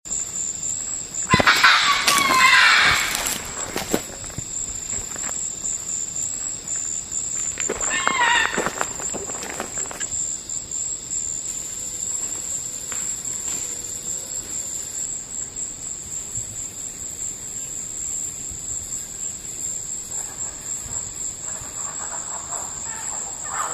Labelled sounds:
Red-throated Caracara (Ibycter americanus)
- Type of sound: call
- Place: Brownsweg, Brokopondo, Suriname
- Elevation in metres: 500
- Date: 2017-11-13 11:38